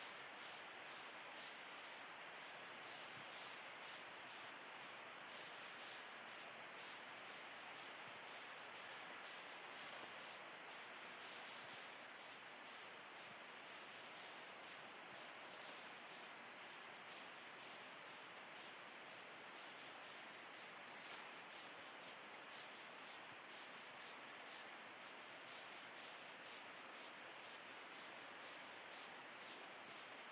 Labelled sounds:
Uniform Finch (Haplospiza unicolor)